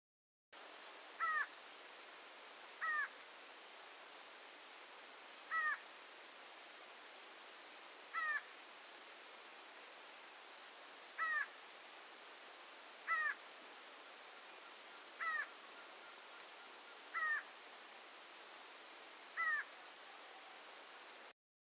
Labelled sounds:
Variable Antshrike (Thamnophilus caerulescens)
- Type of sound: call
- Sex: female, male
- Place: Nova Veneza, Santa Catarina, Brazil
- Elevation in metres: 90
- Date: 2012-08-11 10:30